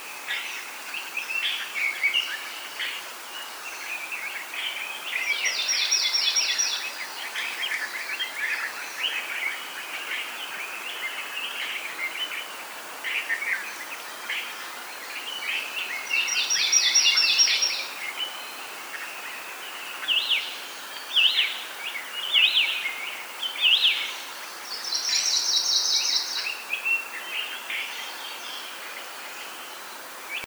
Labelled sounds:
Oahu Elepaio (Chasiempis ibidis)